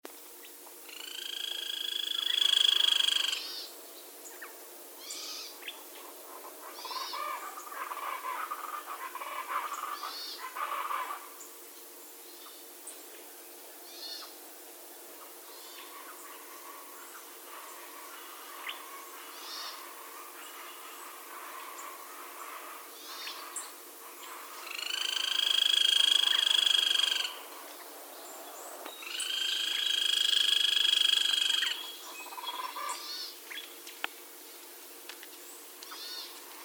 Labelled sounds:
Grey-crowned Woodpecker (Colaptes auricularis)
- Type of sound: song
- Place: Laguna La Maria, Colima, Mexico
- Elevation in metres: 1250
- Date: 2001-02-21 09:00
- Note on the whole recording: Response to playback. A female about 20m up in Mimosa-like tree in open semi-deciduous tropical forest